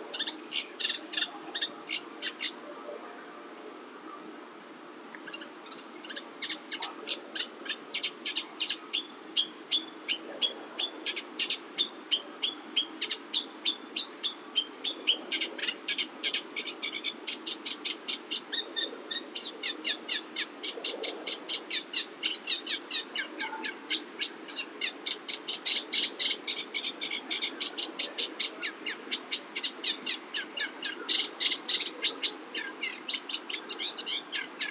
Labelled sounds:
Eurasian Reed Warbler (Acrocephalus scirpaceus)
- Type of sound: song